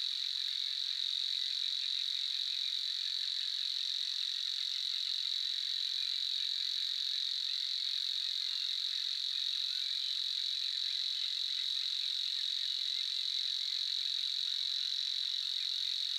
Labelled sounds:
Savi's Warbler (Locustella luscinioides)
- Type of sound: song